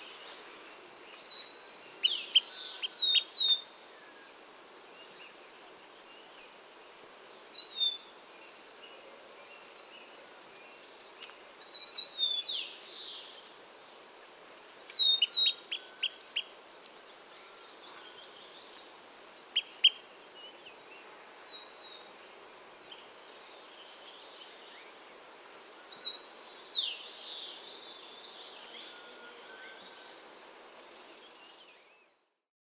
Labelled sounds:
Rufous-collared Sparrow (Zonotrichia capensis)